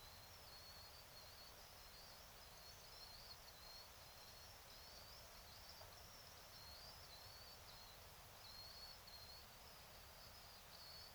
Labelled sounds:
White-rumped Swift (Apus caffer)